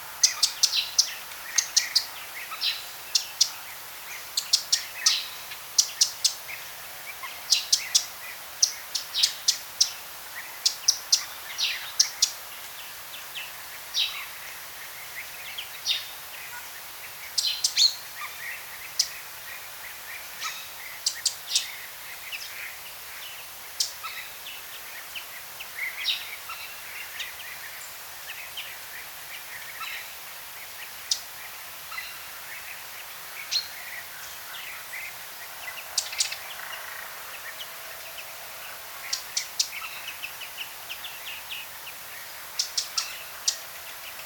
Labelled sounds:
Spotted Flycatcher (Muscicapa striata)
- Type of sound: call
- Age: adult
- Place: Zagreb, City of Zagreb, Croatia
- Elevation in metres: 110
- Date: 2022-08-31 08:30